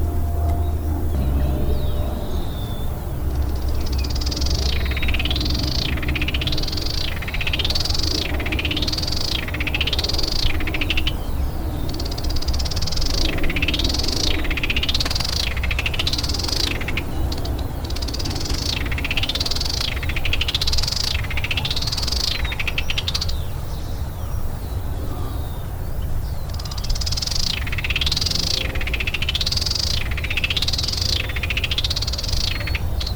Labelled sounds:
Apolinar's Wren (Cistothorus apolinari)